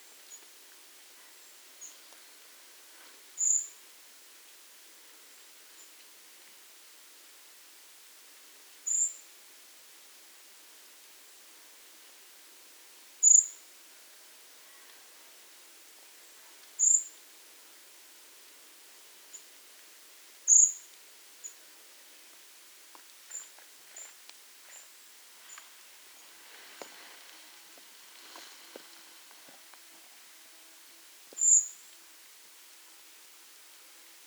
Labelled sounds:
Eurasian Treecreeper (Certhia familiaris)